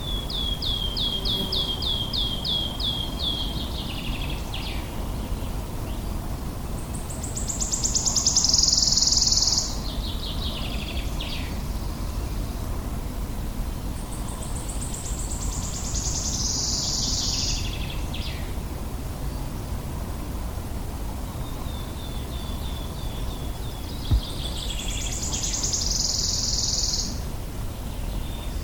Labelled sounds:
Wood Warbler (Phylloscopus sibilatrix)
- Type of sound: Song